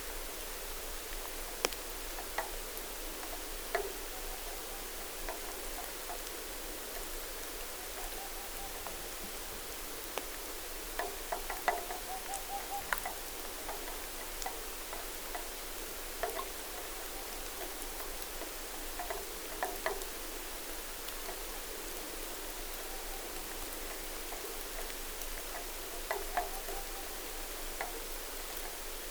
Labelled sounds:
Boreal Owl (Aegolius funereus)
- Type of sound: song